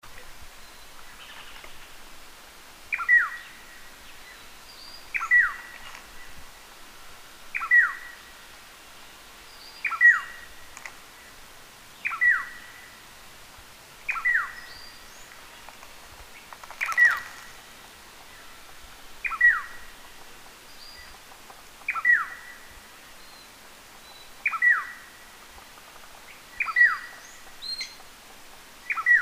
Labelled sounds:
Rosy Thrush-tanager (Rhodinocichla rosea)
- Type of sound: song
- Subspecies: schistacea
- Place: Estación de Biología Chamela, La Huerta, Jalisco, Mexico
- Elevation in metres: 90
- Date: 2017-04-21 09:23
- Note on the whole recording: Estrato medio a alto en vegetación de bosque seco, distancia al microfono de 30m. Grabacion normalizada a -6dB